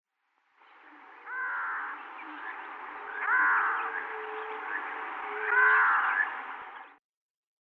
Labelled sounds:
Black-backed Antshrike (Thamnophilus melanonotus)
- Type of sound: Call
- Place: Reserva Los Besotes_Vereda Los Besotes (Cerro Los Besotes), municipio Valledupar, Cesar, Colombia
- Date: 2001-05-23